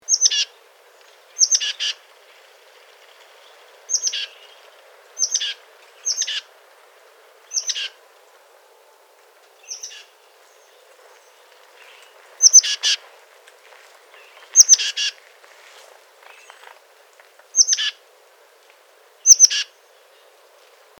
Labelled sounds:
Oak Titmouse (Baeolophus inornatus)
- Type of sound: call
- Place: Chew's Ridge, Monterey Co., California, United States
- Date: 2009-01-12 11:00